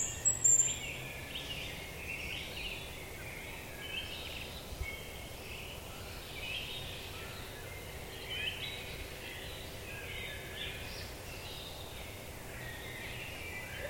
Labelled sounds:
Hazel Grouse (Tetrastes bonasia)
- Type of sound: song